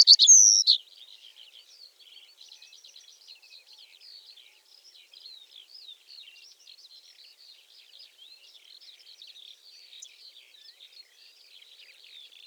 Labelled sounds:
Common Reed Bunting (Emberiza schoeniclus)
- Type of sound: song